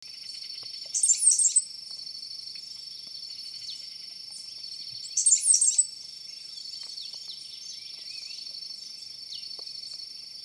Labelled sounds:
Sooty Grassquit (Asemospiza fuliginosa)
- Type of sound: song
- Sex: male
- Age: adult
- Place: Caconde, São Paulo, Brazil
- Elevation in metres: 900
- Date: 2020-02-06 06:30
- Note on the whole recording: FCF 2809